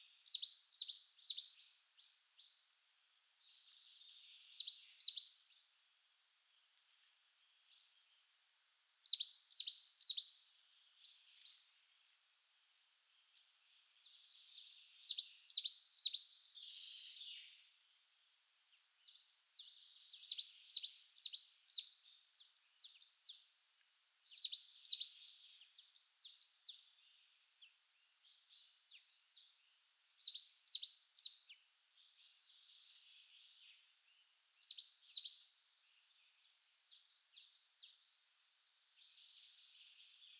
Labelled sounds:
Coal Tit (Periparus ater)
- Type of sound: song
- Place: Tarnawa Niżna, Bieszczady Mountains, Poland
- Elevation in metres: 800
- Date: 2020-03-19 9:20